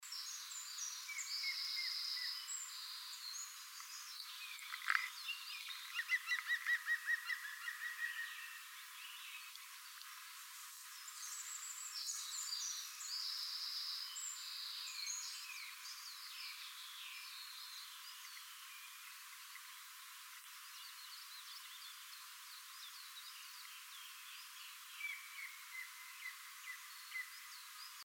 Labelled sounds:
Grey-headed Woodpecker (Picus canus)
- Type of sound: call
- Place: Haspelmoor, Oberbayern, Bayern, Germany
- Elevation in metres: 550
- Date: 2017-05-06 10:00